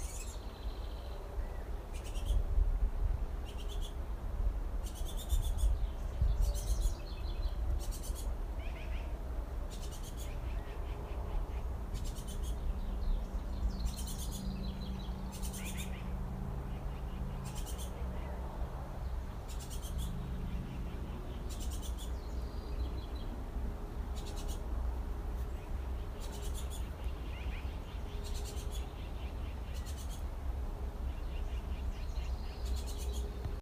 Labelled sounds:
Bullock's Oriole (Icterus bullockii)
- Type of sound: begging call